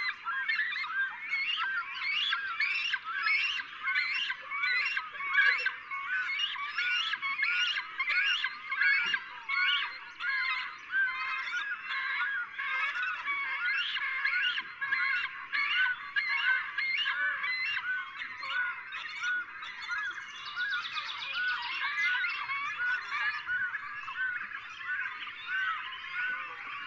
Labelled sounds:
Great Cormorant (Phalacrocorax carbo)